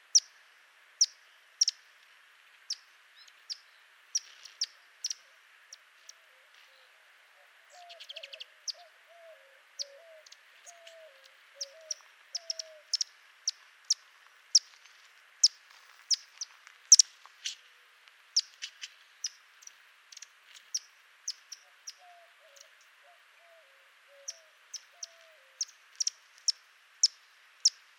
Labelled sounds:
Rivoli's Hummingbird (Eugenes fulgens)
- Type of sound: call